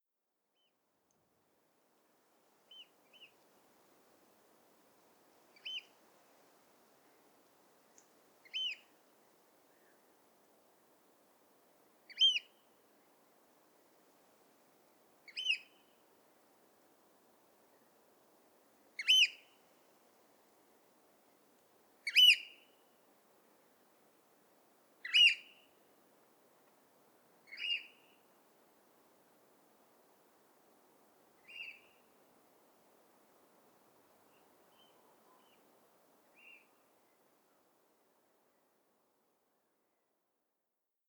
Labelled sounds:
Eurasian Oystercatcher (Haematopus ostralegus)
- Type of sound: flight call
- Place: Oosterend NH, Oosterweg-Zwinweg (near Oosterend), Texel, Noord-Holland, Netherlands
- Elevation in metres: 0
- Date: 2017-05-07 03:01